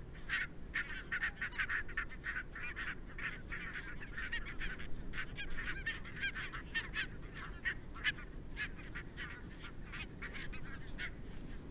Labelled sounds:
Barnacle Goose (Branta leucopsis)